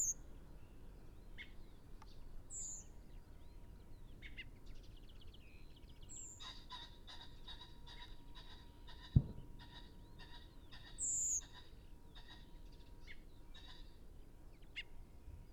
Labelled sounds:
Redwing (Turdus iliacus)
- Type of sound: call, flight call
- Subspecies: iliacus
- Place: Ryedale District (near West Lutton), North Yorkshire, England, United Kingdom
- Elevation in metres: 90
- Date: 2018-03-30 06:35
- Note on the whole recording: Redwing call ... not filtered ... parabolic ... background noise